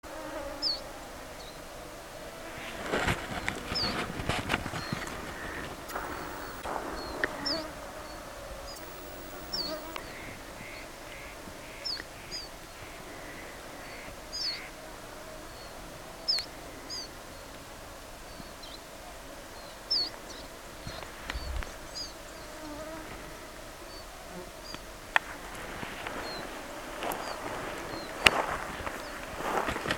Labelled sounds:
Common Chiffchaff (Phylloscopus collybita)
- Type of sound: begging call
- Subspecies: tristis
- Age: juvenile
- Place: Khonuu, Momskiy Natsional'nyy Ulus, Respublika Sakha (Yakutiya), Russian Federation
- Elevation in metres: 190
- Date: 2018-07-10 09:30